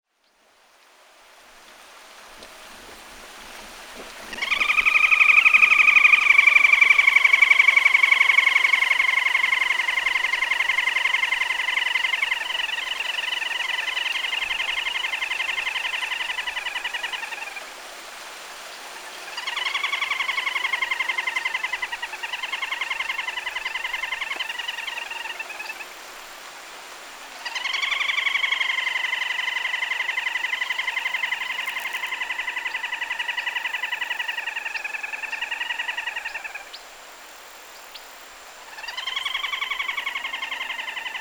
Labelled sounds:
Black-banded Crake (Laterallus fasciatus)
- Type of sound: canto
- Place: Posto Equador, Brazil
- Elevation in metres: 150
- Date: 2018-07-25 14:40